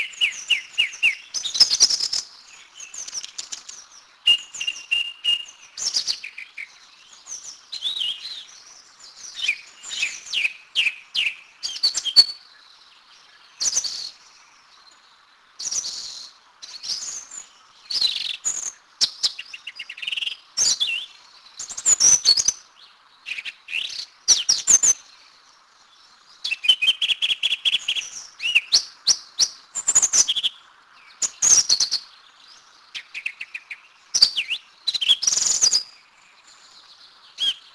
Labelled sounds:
Song Thrush (Turdus philomelos)
- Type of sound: song